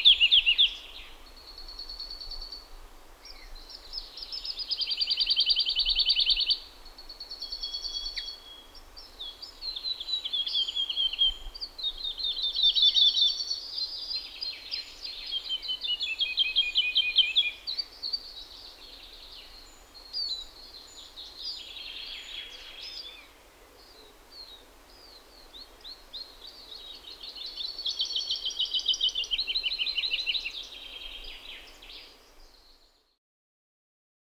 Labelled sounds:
Woodlark (Lullula arborea)
- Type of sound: song